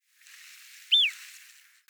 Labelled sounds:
Diademed Sandpiper-Plover (Phegornis mitchellii)
- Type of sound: alarm call
- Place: PN Lauca-Las Cuevas, XV Region, Chile
- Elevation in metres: 4500
- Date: 2016-08-05 14:00
- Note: The bird started to sing different calls walking on the ground. Another bird responds in the same way